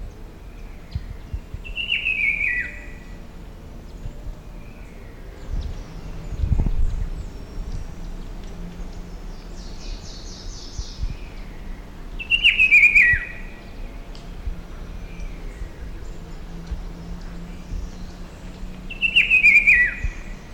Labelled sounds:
Black-billed Peppershrike (Cyclarhis nigrirostris)